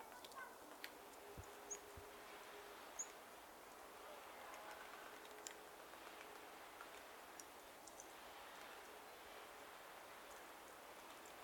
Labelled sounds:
Willow Tit (Poecile montanus)